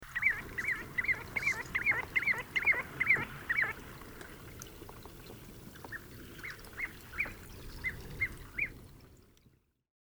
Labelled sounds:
Common Ringed Plover (Charadrius hiaticula)
- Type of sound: song
- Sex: male
- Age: adult
- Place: Folldal kommune, Innlandet, Norway
- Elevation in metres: 1000
- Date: 2021-06-01 16:01